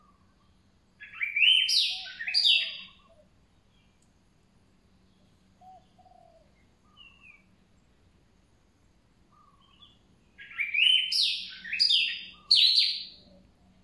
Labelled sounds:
Limestone Wren-Babbler (Napothera crispifrons)
- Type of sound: song
- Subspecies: calcicola
- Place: Chong Sarika, Phatthana Nikhom District, Lopburi, Thailand
- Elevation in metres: 130
- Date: 2020-08-11 08:00